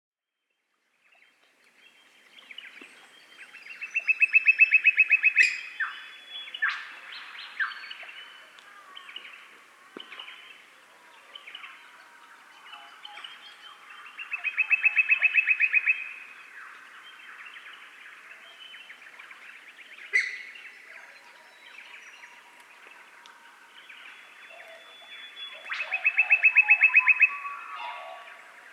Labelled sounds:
White-throated Treecreeper (Cormobates leucophaea)
- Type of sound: song
- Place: Dunn's Swamp, Wollemi National Park, New South Wales, Australia
- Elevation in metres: 650
- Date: 2020-06-30 08:00